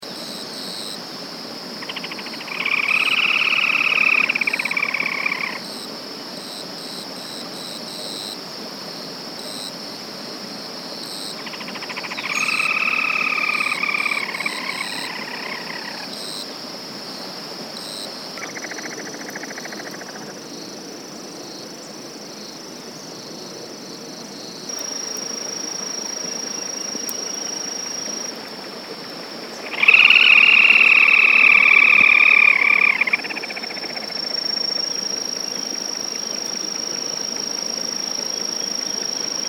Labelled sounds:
Red-and-white Crake (Laterallus leucopyrrhus)
- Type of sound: call, song
- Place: Serra da Moeda Natural Monument, Moeda, Minas Gerais, Brazil
- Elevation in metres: 1000
- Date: 2012-12-04 08:31